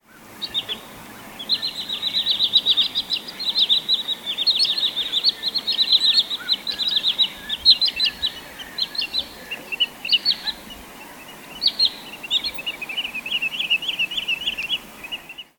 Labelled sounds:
Wood Sandpiper (Tringa glareola)
- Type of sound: call, song
- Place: Tenero, Locarno, Ticino, Switzerland
- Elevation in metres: 190
- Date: 2021-04-24 20:00
- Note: Behavior: group of birds roosting in wetland calls and starts singing as the night falls. Modification: slight noise reduction, normalization and filter curve high pass filtering, fade in / out with Audacity